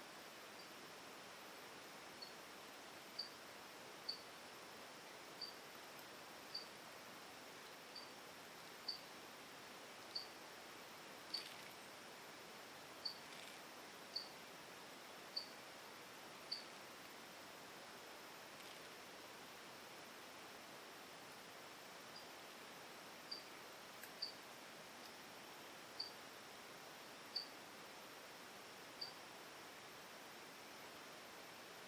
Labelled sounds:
Scissor-tailed Nightjar (Hydropsalis torquata)
- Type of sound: call